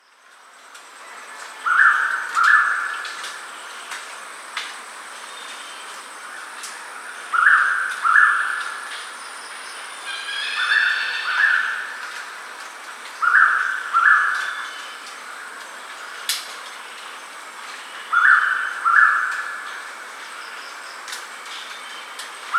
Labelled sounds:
Blue-winged Pitta (Pitta moluccensis)
- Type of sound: song
- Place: Ko Tarutao, Tarutao National Marine Park, Thailand
- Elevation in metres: 60
- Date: 2016-04-17 09:00